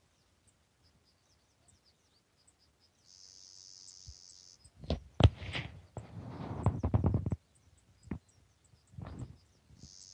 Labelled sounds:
Chinese Bush Warbler (Locustella tacsanowskia)
- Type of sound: call